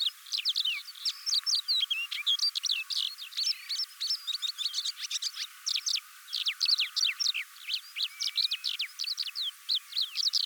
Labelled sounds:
White-winged Lark (Alauda leucoptera)
- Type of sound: song